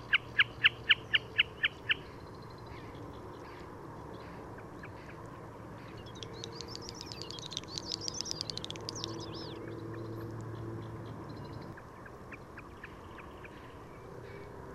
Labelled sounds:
Great Snipe (Gallinago media)
- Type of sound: song